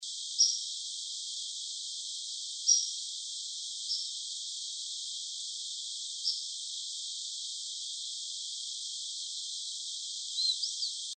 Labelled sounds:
Black Phoebe (Sayornis nigricans)
- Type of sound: call
- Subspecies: angustirostris
- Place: Parque Arqueologico San Agustin, Colombia
- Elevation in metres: 1700
- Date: 2021-02-14 14:30